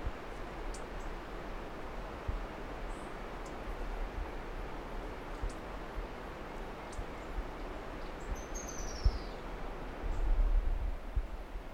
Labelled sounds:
Streak-capped Spinetail (Cranioleuca hellmayri)
- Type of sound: song